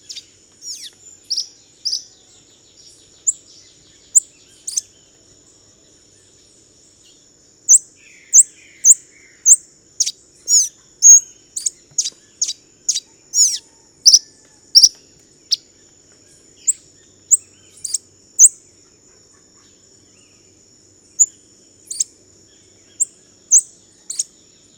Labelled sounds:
Scaly-breasted Hummingbird (Phaeochroa cuvierii)
- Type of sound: song